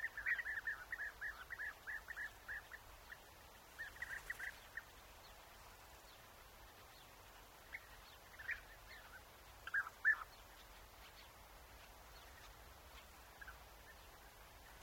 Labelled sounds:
European Bee-eater (Merops apiaster)